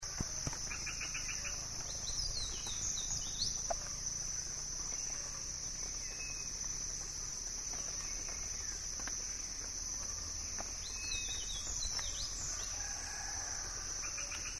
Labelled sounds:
Black-crowned White-eye (Zosterops atrifrons)
- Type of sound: song
- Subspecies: atrifrons
- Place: north-east of Kawalu, Peleng (site 2), Indonesia
- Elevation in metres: 50
- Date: 2011-06-26 05:50